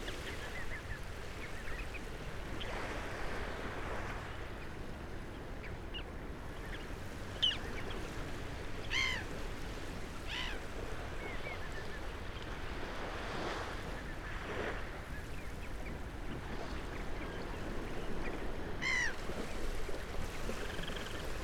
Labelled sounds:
Ruddy Turnstone (Arenaria interpres)
- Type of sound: call